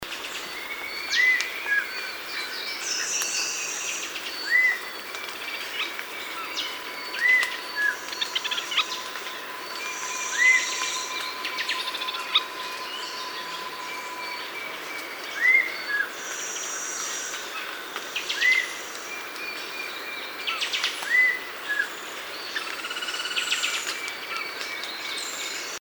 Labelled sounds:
Large-headed Flatbill (Ramphotrigon megacephalum)
- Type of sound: song
- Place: Intervales State Park. Carmo road, Brazil
- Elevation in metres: 900
- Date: 2004-04-07 06:34